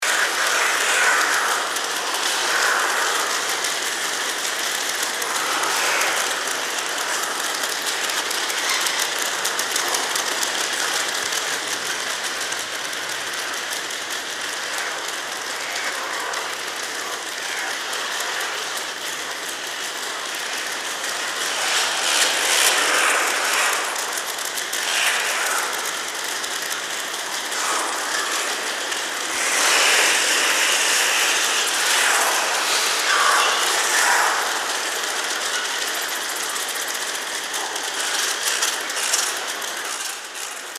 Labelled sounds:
Oilbird (Steatornis caripensis)
- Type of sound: flight call
- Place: Tingo Maria, Huanuco, Peru
- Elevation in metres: 700
- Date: 2013-10-23 18:00